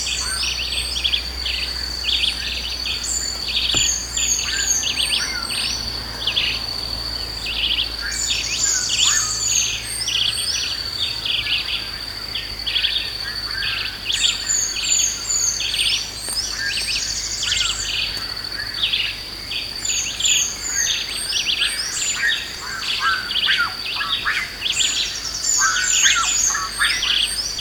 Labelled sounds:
Chestnut-headed Tanager (Thlypopsis pyrrhocoma)
- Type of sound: song
- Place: PP Urugua-i, Misiones, Argentina
- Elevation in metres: 320
- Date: 2018-12-01 06:00
- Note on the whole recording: Cerca de zona de acampe. Seccional Uruzú